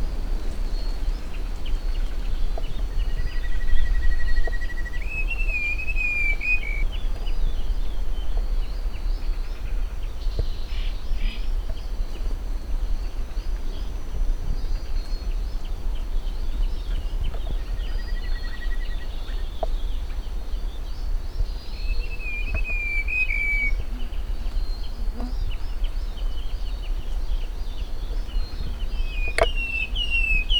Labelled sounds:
Forest Rock Thrush (Monticola sharpei)